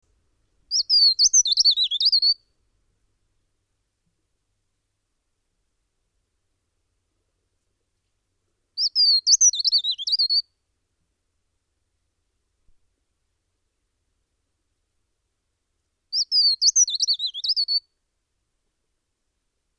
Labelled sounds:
Scaly-breasted Cupwing (Pnoepyga albiventer)
- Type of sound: song
- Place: Pelling, Sikkim, India
- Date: 2006-01-27